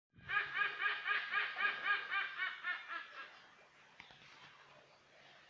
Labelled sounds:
Black-and-white-casqued Hornbill (Bycanistes subcylindricus)
- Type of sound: song
- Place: Rubondo island NP, Tanzania
- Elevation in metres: 1117
- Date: 2019-06-23 08:48